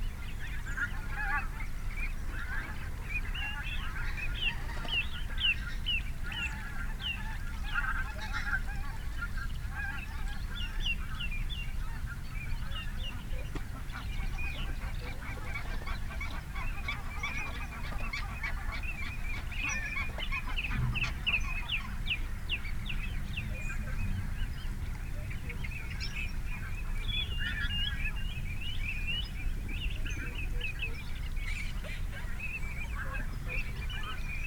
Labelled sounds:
Song Thrush (Turdus philomelos)
- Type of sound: song